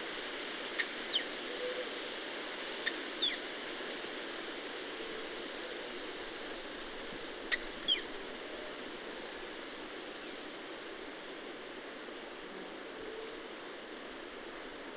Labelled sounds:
Groove-billed Ani (Crotophaga sulcirostris)
- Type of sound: song